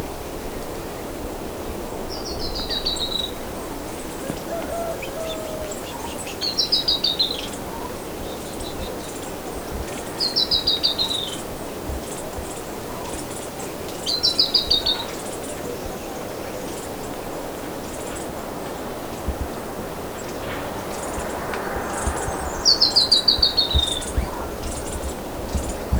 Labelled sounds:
Russet-mantled Softtail (Thripophaga berlepschi)
- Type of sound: song
- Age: adult
- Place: Cresta San Lorenzo, Amazonas, Peru
- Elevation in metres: 3100
- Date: 2022-11-17 07:30